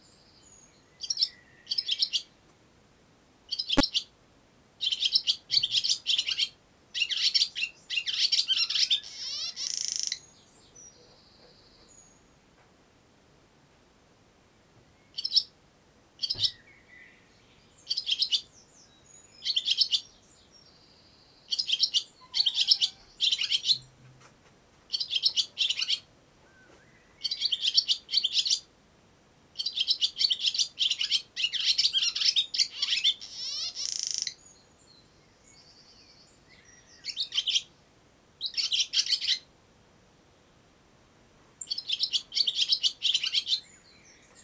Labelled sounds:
Barn Swallow (Hirundo rustica)
- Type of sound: call
- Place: Ryedale District (near Helperthorpe), North Yorkshire, England, United Kingdom
- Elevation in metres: 80
- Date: 2014-06-23 04:23